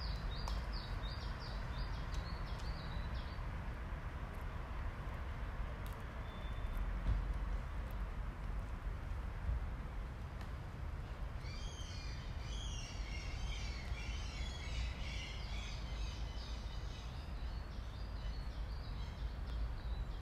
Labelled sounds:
Common Chiffchaff (Phylloscopus collybita)
- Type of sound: song